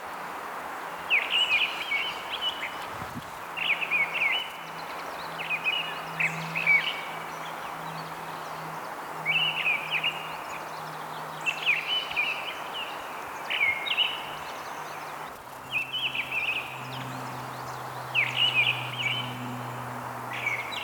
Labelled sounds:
Mistle Thrush (Turdus viscivorus)
- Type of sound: song
- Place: Niederbipp, Wangen, Bern, Switzerland
- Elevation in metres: 500
- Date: 2016-03-13 08:00